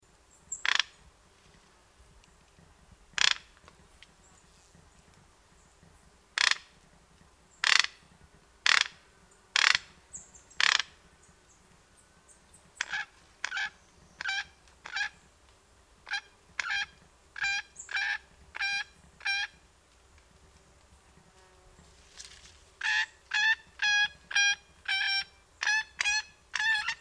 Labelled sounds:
Plate-billed Mountain Toucan (Andigena laminirostris)
- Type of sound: call
- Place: Tandayapa Valley, Pichincha, Ecuador
- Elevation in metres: 2200
- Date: 2010-07-02 11:20